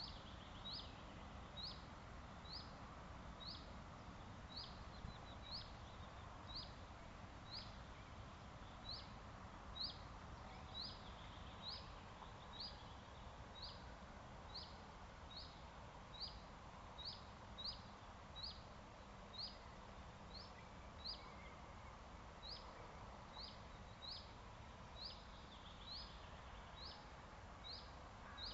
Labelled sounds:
Common Chiffchaff (Phylloscopus collybita)
- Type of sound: call